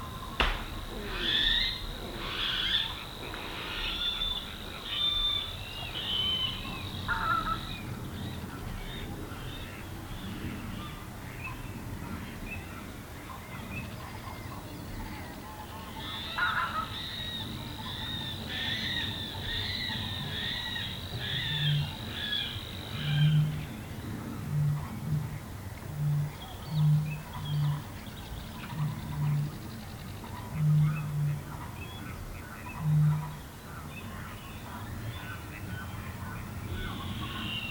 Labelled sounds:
Savi's Warbler (Locustella luscinioides)
- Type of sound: song